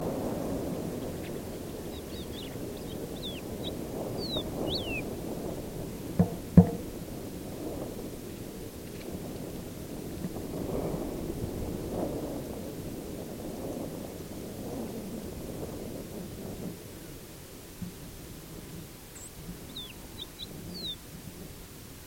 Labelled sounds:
Slate-colored Fox Sparrow (Passerella schistacea)
- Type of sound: call, song
- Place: Mile 0.75, Upper Big Tujunga Canyon Road, San Gabriel Mountains, Los Angeles County, California, United States
- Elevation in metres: 1100
- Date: 2016-10-22 10:51